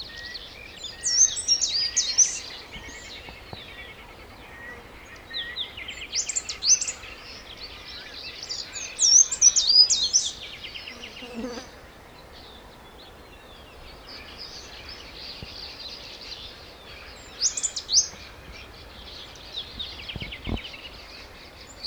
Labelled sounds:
Fairy Flycatcher (Stenostira scita)
- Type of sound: call